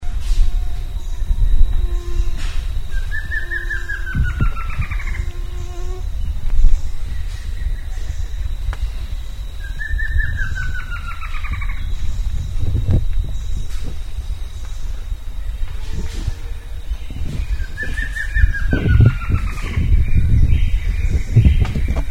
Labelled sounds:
Plain Antvireo (Dysithamnus mentalis)
- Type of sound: song
- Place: San Bernardo (Cundinamarca), Colombia
- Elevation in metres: 2500
- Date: 2008-08-03 06:17